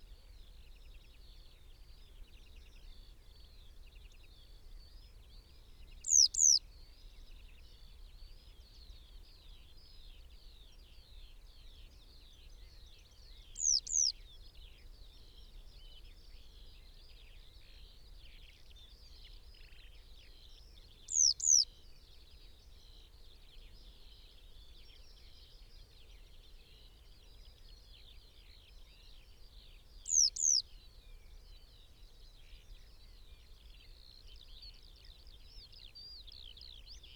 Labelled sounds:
Western Yellow Wagtail (Motacilla flava)